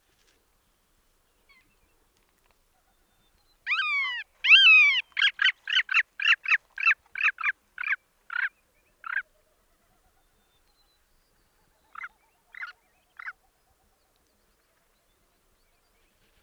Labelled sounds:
Long-tailed Jaeger (Stercorarius longicaudus)
- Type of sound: call